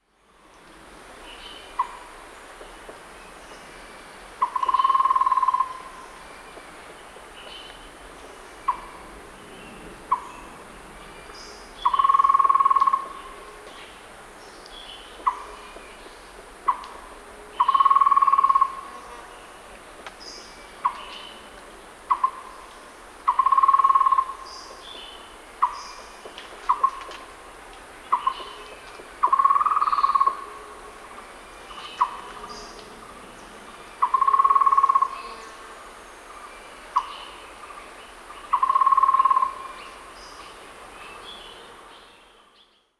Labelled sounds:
Blue-throated Barbet (Psilopogon asiaticus)
- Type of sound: call
- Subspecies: davisoni
- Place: Thi Nuey Station, Thung Yai Naresuan Wildlife Sanctuary, Thailand
- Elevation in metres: 800
- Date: 2017-12-08 08:00